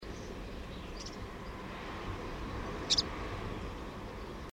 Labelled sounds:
European Serin (Serinus serinus)
- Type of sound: call, flight call
- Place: Premià de Mar, Spain
- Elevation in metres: 0
- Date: 2020-12-12 08:00